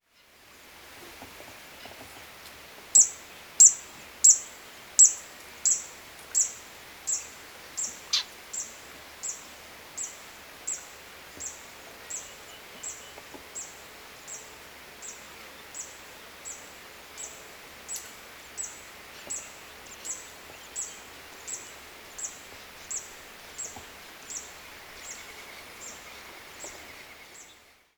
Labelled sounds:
Zitting Cisticola (Cisticola juncidis)
- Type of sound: call, flight call
- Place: Marjal dels Moros (Sagunt), Valencia, Comunidad Valenciana, Spain
- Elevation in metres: 0
- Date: 2020-06-26 12:41
- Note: Entorno compuesto por laguna con vegetación palustre y Tamarix